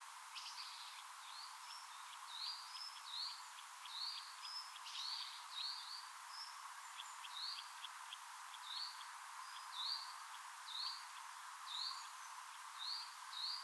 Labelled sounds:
Coal Tit (Periparus ater)
- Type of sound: alarm call
- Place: Stadtwald Augsburg, WEST OF LANGES GERÄUMT, Germany
- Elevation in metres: 500
- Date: 2015-08-03 07:30